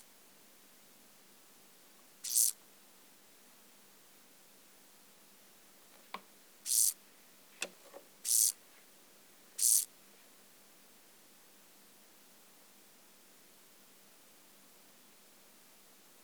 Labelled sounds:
Field Grasshopper (Chorthippus brunneus)
- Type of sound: calling song